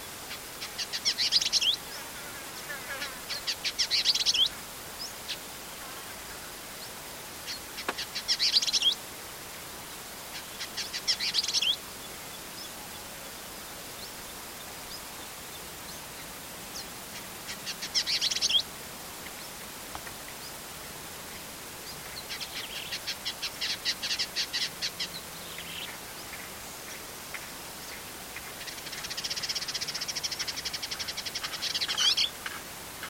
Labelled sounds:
Village Indigobird (Vidua chalybeata)
- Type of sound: song
- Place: Graaff-Reinet (near Adendorp), Western District, Eastern Cape, South Africa
- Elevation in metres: 700
- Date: 2018-01-29 09:00